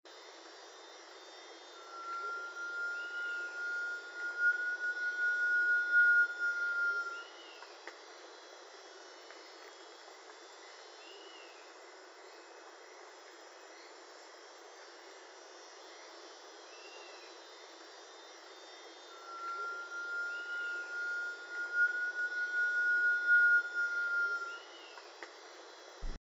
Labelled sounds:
Brazilian Tinamou (Crypturellus strigulosus)
- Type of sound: song
- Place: Garimpinho, Araguaína, TO, Brazil
- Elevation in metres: 190
- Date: 2013-11-14 06:00